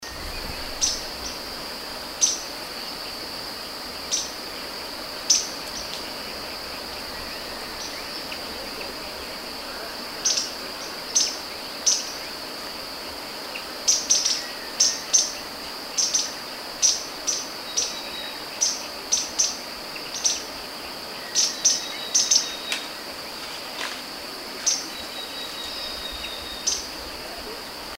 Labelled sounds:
White-bellied Crested Flycatcher (Elminia albiventris)
- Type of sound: call
- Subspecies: albiventris
- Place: Mount Oku, Bamenda Highlands, Cameroon
- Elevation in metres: 2300
- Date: 2012-04-05
- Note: two birds moving through bamboo type undergrowth in primary forest